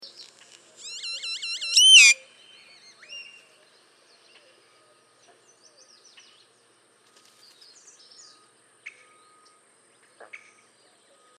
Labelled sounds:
Great-tailed Grackle (Quiscalus mexicanus)
- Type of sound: call, song
- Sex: male
- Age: adult
- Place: San Bernardino National Wildlife Refuge, Cochise County, Arizona, United States
- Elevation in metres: 1100
- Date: 2020-05-09 12:45
- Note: male on the ground displaying to a small flock; all promptly flew off, calling; very good but very brief; subspecies--nominate or intergrade (much colonization in Arizona)